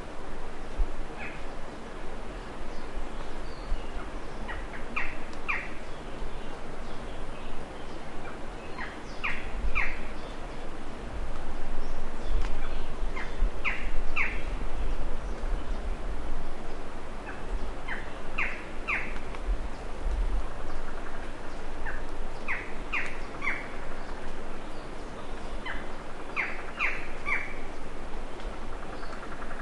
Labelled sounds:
Barred Forest Falcon (Micrastur ruficollis)
- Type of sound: call